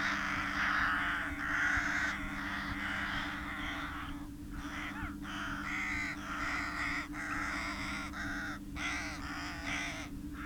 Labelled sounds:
Rook (Corvus frugilegus)